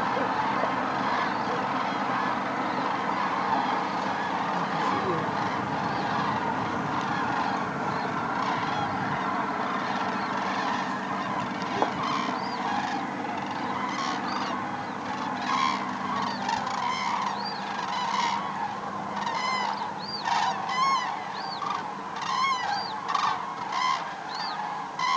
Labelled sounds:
Common Crane (Grus grus)
- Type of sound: flight call